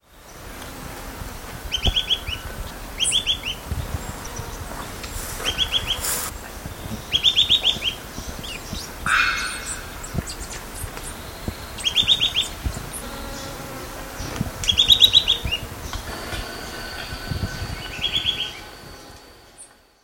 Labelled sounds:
Orange-bellied Manakin (Lepidothrix suavissima)
- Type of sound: song
- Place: La Escalera, Bolívar, Venezuela
- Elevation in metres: 1400
- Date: 2015-02-09 08:30